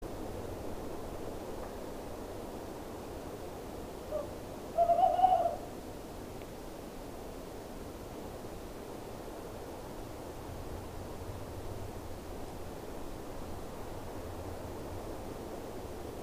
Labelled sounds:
Tawny Owl (Strix aluco)
- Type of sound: song
- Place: Sierra de Segura, Jaén, Andalucía, Spain
- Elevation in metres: 1500
- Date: 2019-09-04 19:30